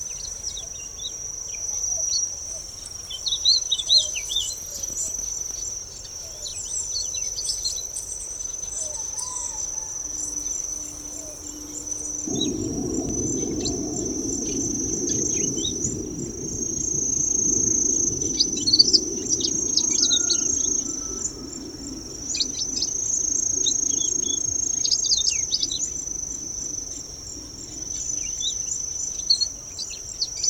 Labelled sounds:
Northern Crombec (Sylvietta brachyura)